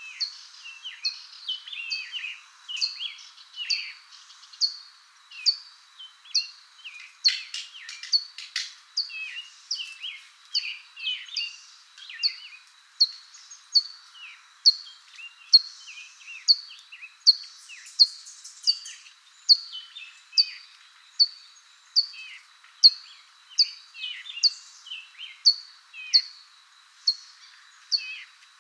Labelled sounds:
Summer Tanager (Piranga rubra)
- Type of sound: song